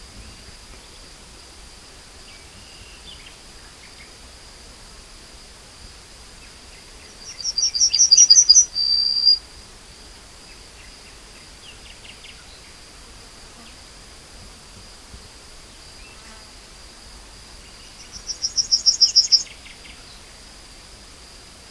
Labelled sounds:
Yellowhammer (Emberiza citrinella)
- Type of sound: song